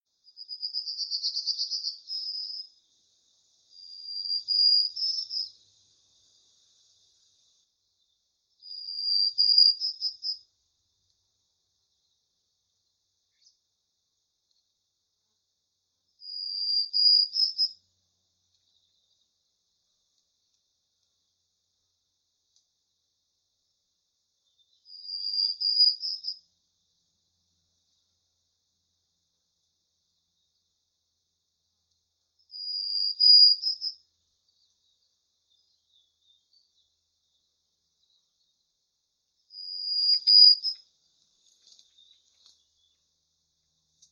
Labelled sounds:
Yellowhammer (Emberiza citrinella)
- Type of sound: song
- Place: Hamois, Namur, Région wallonne, Belgium
- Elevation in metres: 280
- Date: 2015-06-10 11:00